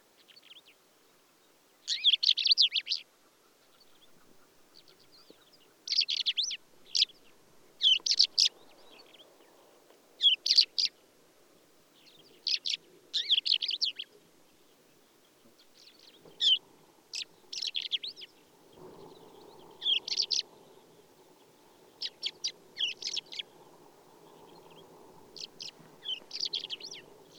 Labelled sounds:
Pied Wheatear (Oenanthe pleschanka)
- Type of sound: call